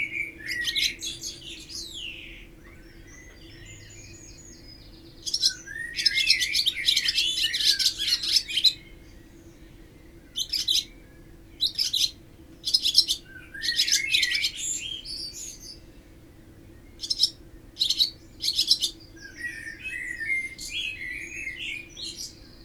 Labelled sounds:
Barn Swallow (Hirundo rustica)
- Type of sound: song